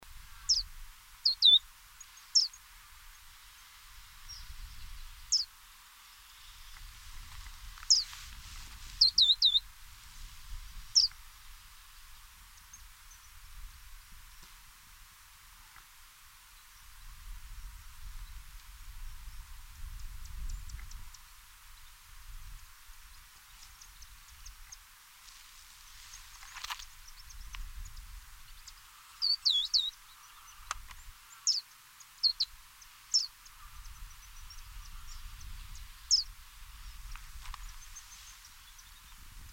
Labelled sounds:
Verdin (Auriparus flaviceps)
- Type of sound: song
- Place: Lake Pleasent, Maricopa County, Arizona, United States
- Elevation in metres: 550
- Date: 2016-08-13 06:00